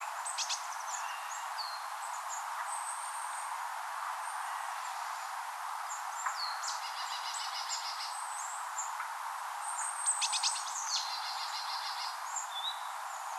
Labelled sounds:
Eurasian Blue Tit (Cyanistes caeruleus)
- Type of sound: alarm call
- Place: Siebentischwald, Augsburg, Bavarian Swabia, Bavaria, Germany
- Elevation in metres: 500
- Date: 2014-09-17 11:30